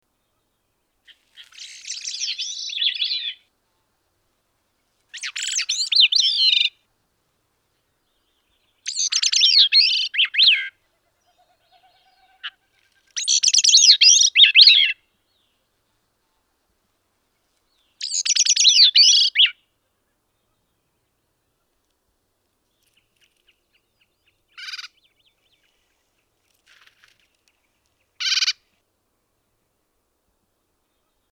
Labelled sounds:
Grey-cheeked Thrush (Catharus minimus)
- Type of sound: call, song
- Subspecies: aliciae
- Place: Snake River, Teller Highway, Nome Census Area, Alaska, United States
- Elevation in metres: 10
- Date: 2013-06-03 00:45
- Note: song and two chatter calls from the same bird as in XC139585 in response to playback